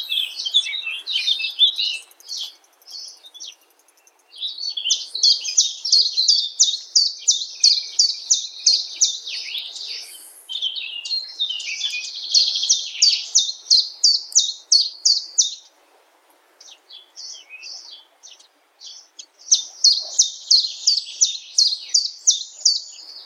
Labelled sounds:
Common Chiffchaff (Phylloscopus collybita)